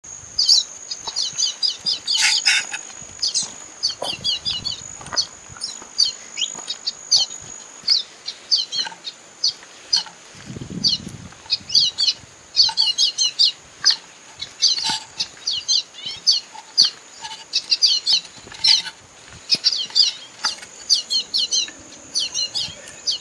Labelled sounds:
Hooded Siskin (Spinus magellanicus)
- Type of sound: song
- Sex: female, male
- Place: São Francisco de Paula, Rio Grande do Sul, Brazil
- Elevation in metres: 900
- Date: 2018-03-06 11:31